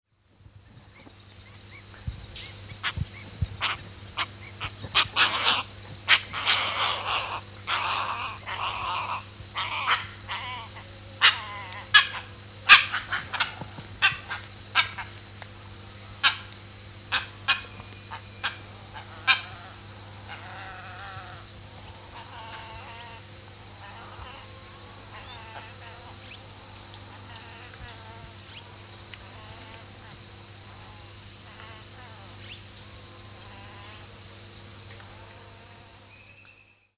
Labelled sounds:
Yellow-crowned Night Heron (Nyctanassa violacea)
- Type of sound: call, calls
- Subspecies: caliginis
- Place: El Oro: Puerto Pitahaya, Ecuador
- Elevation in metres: 0
- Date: 2002-08-02 7:25